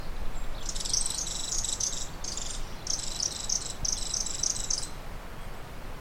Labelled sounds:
Thorn-tailed Rayadito (Aphrastura spinicauda)
- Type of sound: song
- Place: PN Lago Puelo, Chubut, Argentina
- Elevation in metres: 190
- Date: 2012-02-25 00:00